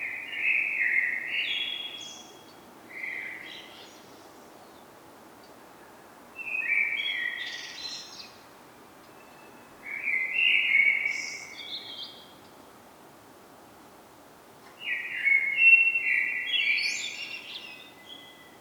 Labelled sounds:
Common Blackbird (Turdus merula)
- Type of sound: song